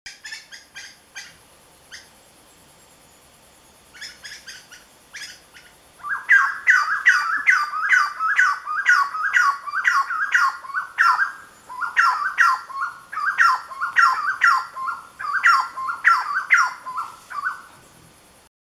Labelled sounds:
Chestnut Wood Quail (Odontophorus hyperythrus)
- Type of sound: song
- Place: Calarcá (Quindío) Vereda Planadas Finca Maracaibo, Colombia
- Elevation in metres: 3160
- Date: 2016-01-31 07:30